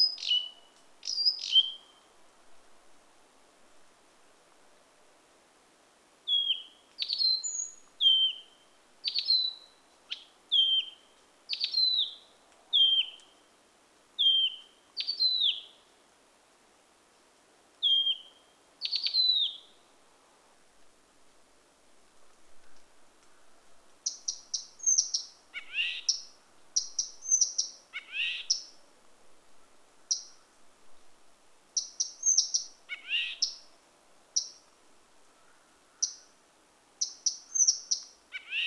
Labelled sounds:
Blyth's Reed Warbler (Acrocephalus dumetorum)